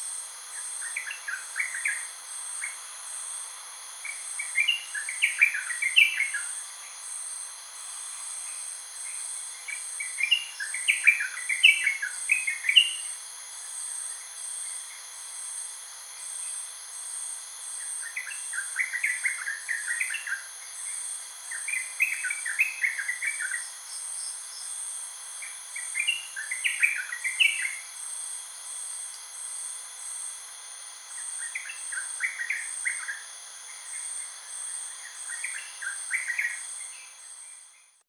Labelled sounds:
Yellow-vented Bulbul (Pycnonotus goiavier)
- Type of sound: dawn song